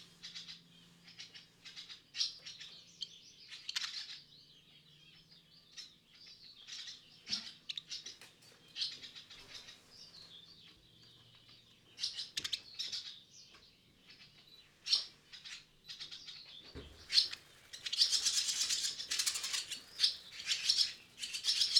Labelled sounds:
Barn Swallow (Hirundo rustica)